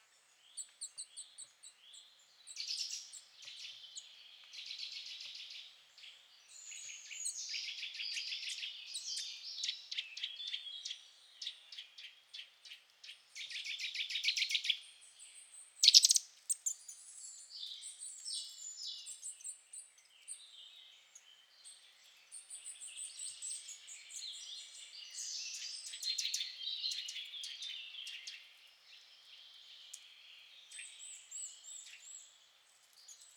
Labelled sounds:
Eurasian Nuthatch (Sitta europaea)
- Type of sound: alarm call, call, song
- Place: Chassey, Côte-d'Or, Bourgogne-Franche-Comté, France
- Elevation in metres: 340
- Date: 2023-06-26 07:00
- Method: in the hand